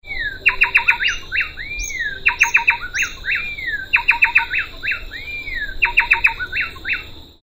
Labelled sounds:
Coraya Wren (Pheugopedius coraya)
- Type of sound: song
- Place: Tarapoto-Urahuasha trail, Peru
- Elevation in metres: 381
- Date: 2009-09-22 08:00